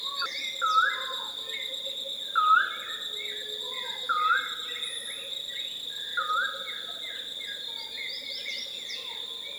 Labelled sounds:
Short-tailed Nighthawk (Lurocalis semitorquatus)
- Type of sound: call, flight call
- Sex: male
- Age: adult
- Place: Parque Estadual Lago Azul, Campo Mourão, Paraná, Brazil
- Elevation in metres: 650
- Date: 2021-10-11 19:00